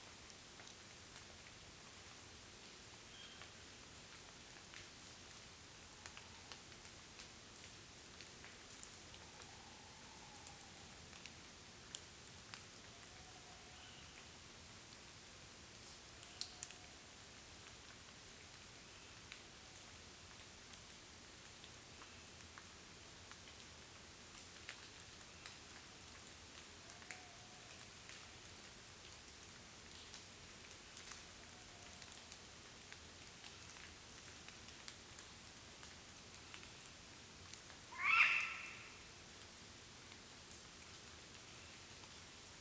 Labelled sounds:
Tawny Owl (Strix aluco)